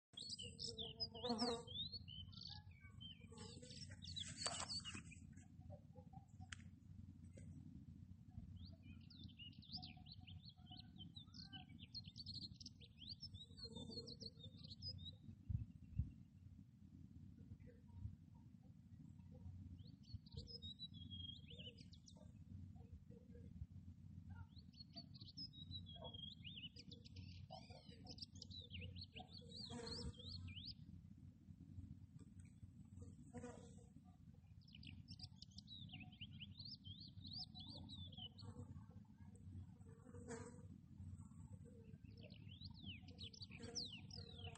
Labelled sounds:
Thekla's Lark (Galerida theklae)
- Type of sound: song
- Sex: male
- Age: adult
- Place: Campo de Gibraltar (near Tarifa), Cádiz, Andalucía, Spain
- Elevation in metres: 260
- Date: 2020-05-20 08:30